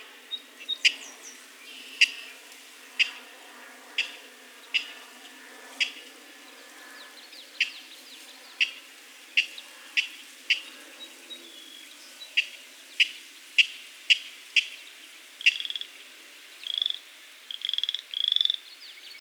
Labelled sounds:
King Rail (Rallus elegans)
- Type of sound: call